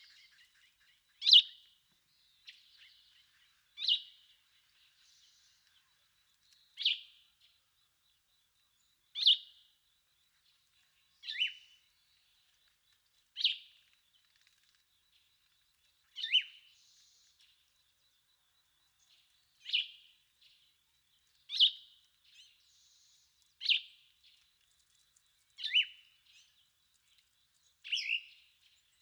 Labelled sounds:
Plumbeous Vireo (Vireo plumbeus)
- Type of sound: song
- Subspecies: plumbeus
- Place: San Pablo Etla, San Pablo Etla, Oaxaca, Mexico
- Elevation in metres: 1900
- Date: 2021-04-16 08:00